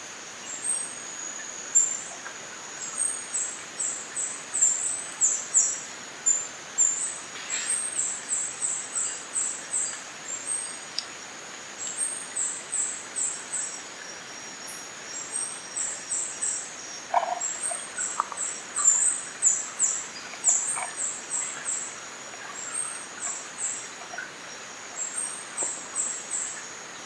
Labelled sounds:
White-chinned Sapphire (Chlorestes cyanus)
- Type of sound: song
- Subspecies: cyanus
- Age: adult
- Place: ESEC de Murici, Murici-AL, Alagoas, Brazil
- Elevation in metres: 600
- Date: 2022-01-11 14:32